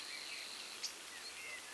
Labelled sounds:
Savi's Warbler (Locustella luscinioides)
- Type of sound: call, flight call
- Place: Gif-sur-Yvette, Essonne, Île-de-France, France
- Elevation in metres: 70
- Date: 2020-05-27 21:30